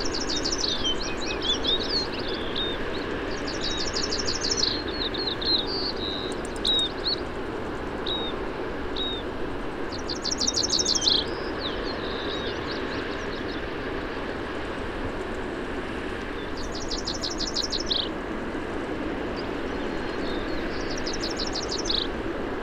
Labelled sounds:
Lazuli Bunting (Passerina amoena)
- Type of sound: song